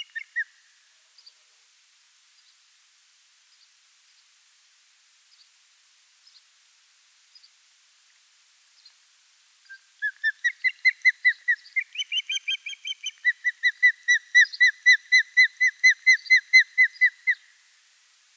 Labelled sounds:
Western Osprey (Pandion haliaetus)
- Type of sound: call